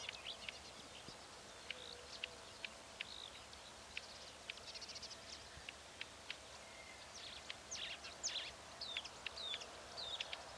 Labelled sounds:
Bluethroat (Luscinia svecica)
- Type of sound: alarm call
- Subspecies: cyanecula
- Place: Lepelaarplassen, Almere, Flevoland, Netherlands
- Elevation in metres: 0
- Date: 1988-06-15 09:00
- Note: Alarming at breeding site